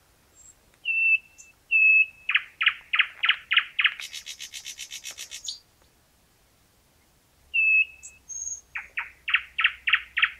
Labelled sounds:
Thrush Nightingale (Luscinia luscinia)
- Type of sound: song